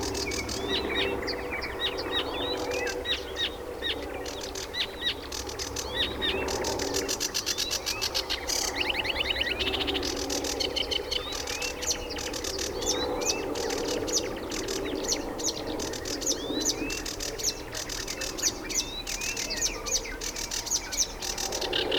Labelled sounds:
Sedge Warbler (Acrocephalus schoenobaenus)
- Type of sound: song